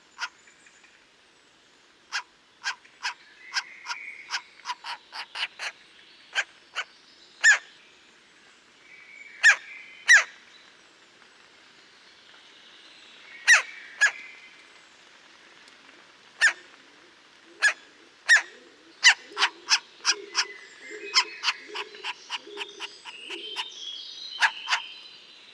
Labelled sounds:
European Green Woodpecker (Picus viridis)
- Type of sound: begging call
- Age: juvenile
- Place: Fröstorp, Tibro, Västergötland, Sweden
- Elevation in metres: 150
- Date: 2014-06-16 00:00
- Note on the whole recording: Call of juvenile just before they leave the nest